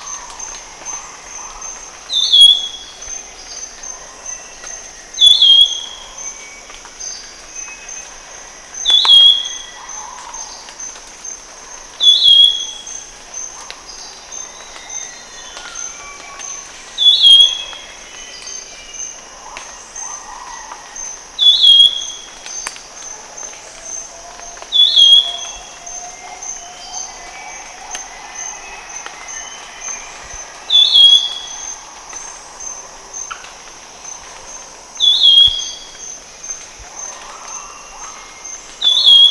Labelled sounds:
Bornean Black-capped Babbler (Pellorneum capistratoides)
- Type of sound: song